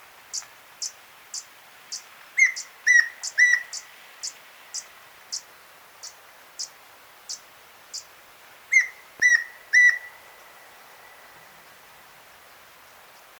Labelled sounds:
Tawny Antpitta (Grallaria quitensis)
- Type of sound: song